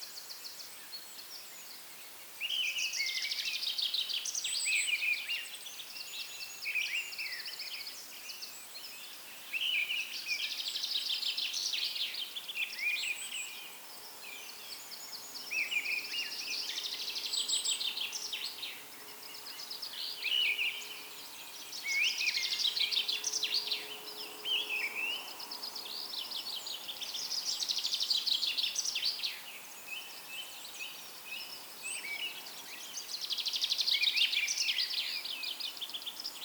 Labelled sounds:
Mistle Thrush (Turdus viscivorus)
- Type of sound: song